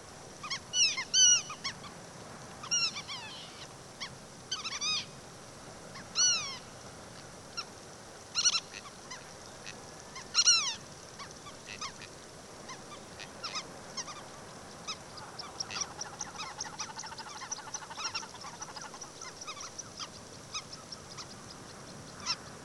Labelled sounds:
Black-tailed Godwit (Limosa limosa)
- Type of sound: call